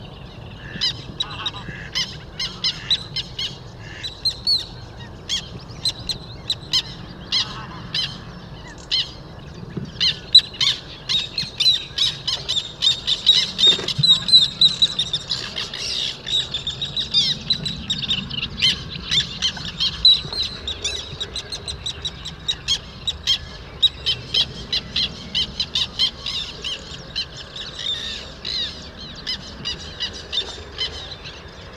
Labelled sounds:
Black Tern (Chlidonias niger)
- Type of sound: call
- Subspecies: niger
- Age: adult
- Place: Lexmond, Vijfheerenlanden, Utrecht, Netherlands
- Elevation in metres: 0
- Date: 2021-05-15 10:05
- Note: Two birds flying over breeding colony (male and female?)